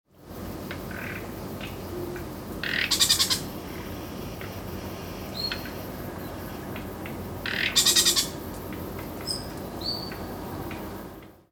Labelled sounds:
Common Nightingale (Luscinia megarhynchos)
- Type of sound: alarm call, call
- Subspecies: megarhynchos
- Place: Pag (near Novalja), Općina Novalja, Ličko-senjska županija, Croatia
- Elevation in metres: 10
- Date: 2021-08-14 21:00